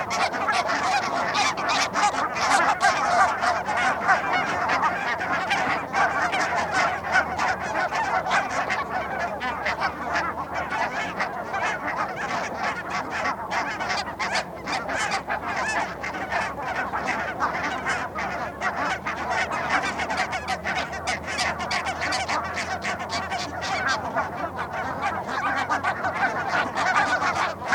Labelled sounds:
Barnacle Goose (Branta leucopsis)